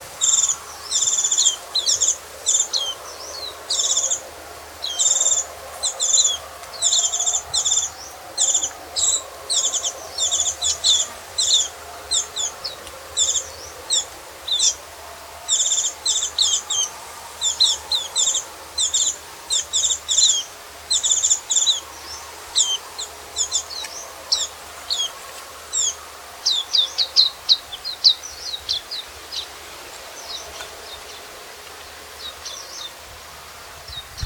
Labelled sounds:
Chestnut-flanked White-eye (Zosterops erythropleurus)
- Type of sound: call
- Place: Happy Island, Hebei, China
- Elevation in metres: 2
- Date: 2010-09-25